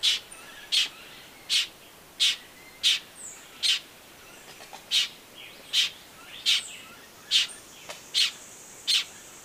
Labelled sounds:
Jamaican Tody (Todus todus)
- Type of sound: call
- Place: Burnt Hil, Trelawny, Jamaica
- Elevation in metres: 550
- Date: 2010-04-16 09:47